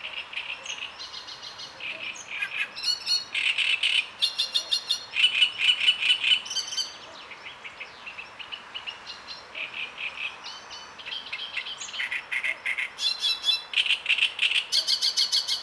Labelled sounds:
Great Reed Warbler (Acrocephalus arundinaceus)
- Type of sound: song